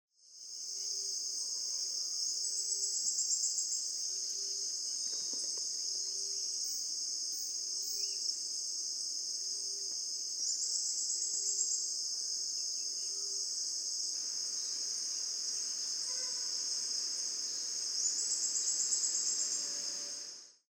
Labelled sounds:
Andaman Flowerpecker (Dicaeum virescens)
- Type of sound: song
- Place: Road to Chidya Tapu, South Andaman County, Andaman and Nicobar Islands, India
- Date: 2017-04-24 17:00